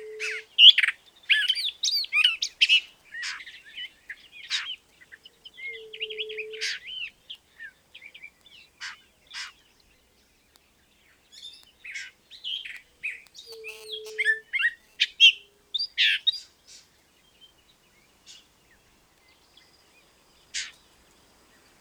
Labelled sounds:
Long-billed Thrasher (Toxostoma longirostre)